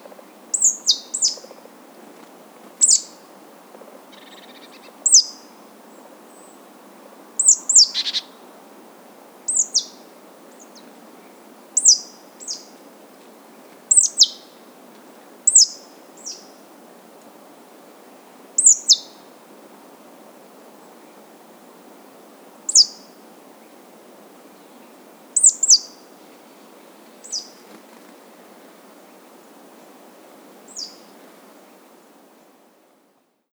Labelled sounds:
Marsh Tit (Poecile palustris)
- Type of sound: call